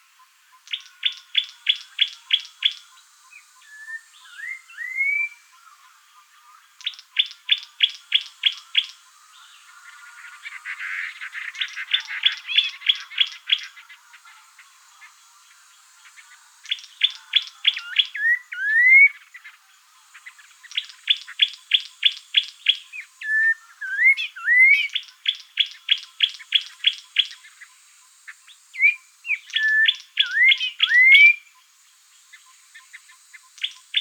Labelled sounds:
Tanzanian Illadopsis (Illadopsis distans)